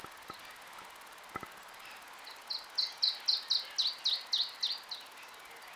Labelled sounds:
Iberian Chiffchaff (Phylloscopus ibericus)
- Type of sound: song
- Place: Great Britain (near London), Greater London, England, United Kingdom
- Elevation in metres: 10
- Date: 2020-05-14 12:00